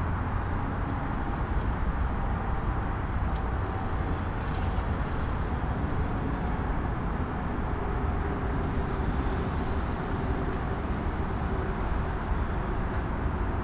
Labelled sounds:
Anaxipha exigua
- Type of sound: calling song